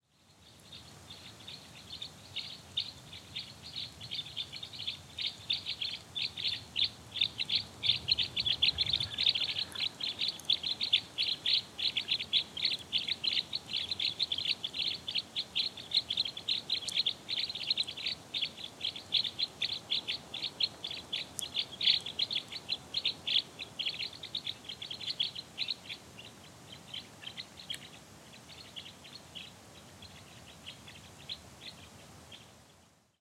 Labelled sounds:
Red Crossbill (Loxia curvirostra)
- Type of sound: flight call
- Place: Överrödå, Umeå, Västerbottens län, Sweden
- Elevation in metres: 280
- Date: 2024-02-20 10:00
- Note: SNR 37dB (ISO/ITU). Call type N4/C